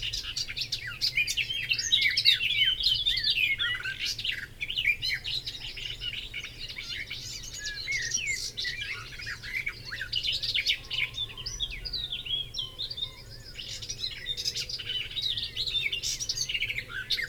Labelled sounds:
Garden Warbler (Sylvia borin)
- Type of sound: song